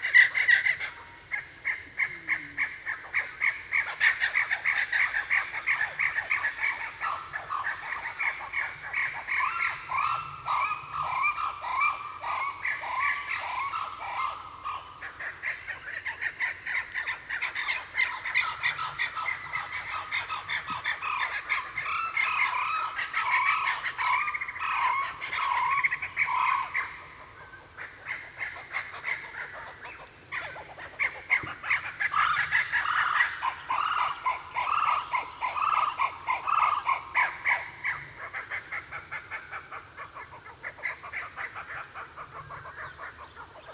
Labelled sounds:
Blue-winged Kookaburra (Dacelo leachii)
- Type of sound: song